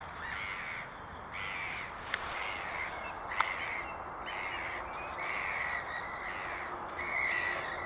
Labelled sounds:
Black-headed Gull (Chroicocephalus ridibundus)